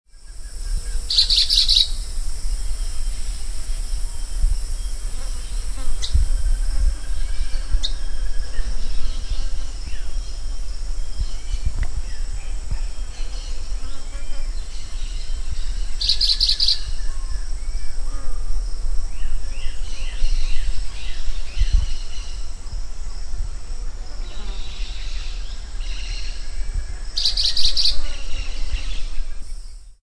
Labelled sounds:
Rufous-bellied Euphonia (Euphonia rufiventris)
- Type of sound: call
- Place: ARCC, Madre de Dios, Peru
- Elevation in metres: 250
- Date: 2010-11-04 07:15
- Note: Male after playback